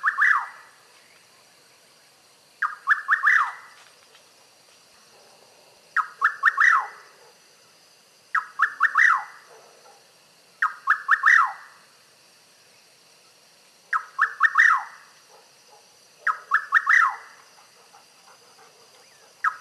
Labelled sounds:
Rufous Nightjar (Antrostomus rufus)
- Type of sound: song